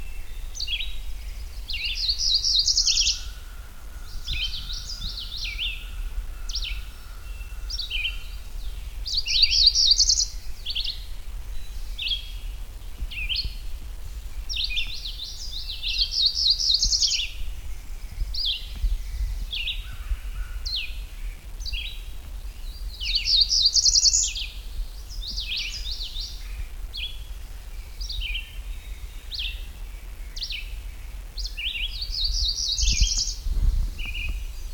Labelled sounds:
Cerulean Warbler (Setophaga cerulea)
- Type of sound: song